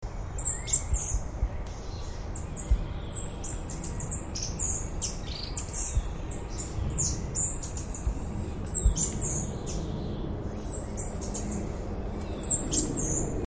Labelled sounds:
Green-striped Brushfinch (Arremon virenticeps)
- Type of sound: song
- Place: contreras Mexico DF, Mexico
- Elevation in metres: 2700
- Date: 2006-05-31 8:20